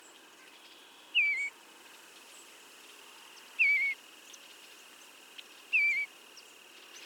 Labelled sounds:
Eastern Bluebird (Sialia sialis)
- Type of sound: call
- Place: Mequon Nature Preserve, Mequon, WI, United States
- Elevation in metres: 220
- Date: 2013-10-12 07:30
- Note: Tu-a-wee call. The calling bird was a part of a flock of 7 perched in the tops of a clump of small trees. High-pass filter applied